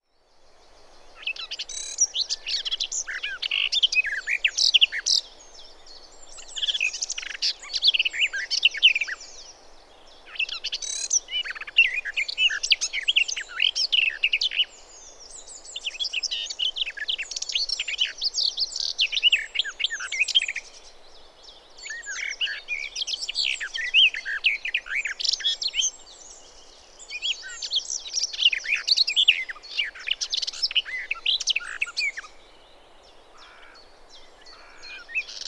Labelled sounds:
Garden Warbler (Sylvia borin)
- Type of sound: song
- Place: Trendlebere Down, Dartmoor, Devon, United Kingdom
- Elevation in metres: 135
- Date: 2012-05-13